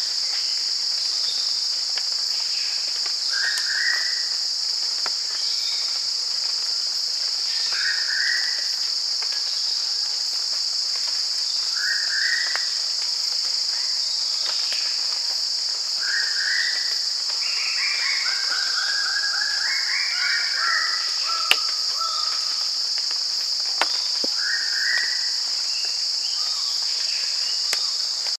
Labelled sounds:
Lesser Bird-of-paradise (Paradisaea minor)
- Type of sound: song